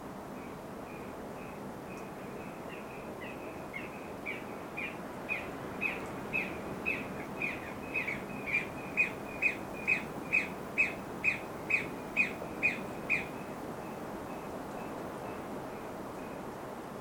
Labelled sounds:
Chatham Snipe (Coenocorypha pusilla)
- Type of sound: song
- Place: Rangatira South East Island, Chatham Islands, New Zealand
- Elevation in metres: 30
- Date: 2019-02-09 02:00
- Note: A few males calling to each other at night